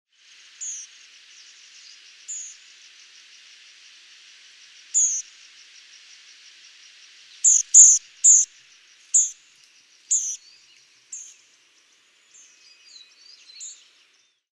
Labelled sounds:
Olive-backed Pipit (Anthus hodgsoni)
- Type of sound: call
- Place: Eagle Nest, Lama camp area, Arrunachal Pradesh, India
- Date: 2018-03-30 10:00
- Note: Calls, first perched, then in flight